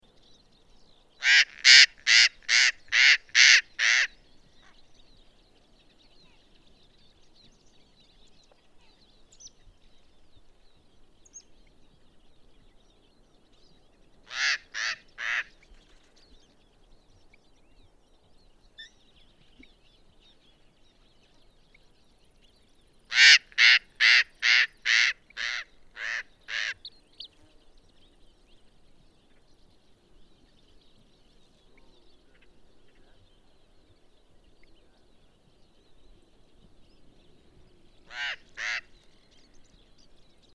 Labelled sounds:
Burrowing Parrot (Cyanoliseus patagonus)
- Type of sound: call
- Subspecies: bloxami
- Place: Lago Colbun, VII Region, Chile
- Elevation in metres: 400
- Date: 2011-11-09 17:45
- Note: natural vocalization; calls from a single bird, part of a group of ten or so birds feeding on the ground